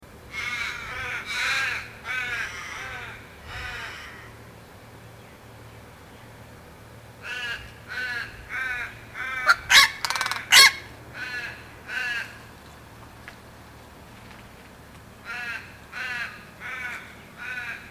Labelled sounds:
Little Raven (Corvus mellori)
- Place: Mornington Park/Esplanade (near Mornington), Shire of Mornington Peninsula, Victoria, Australia
- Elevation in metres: 10
- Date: 2021-03-07 09:30
- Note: A large flock of birds calling in flight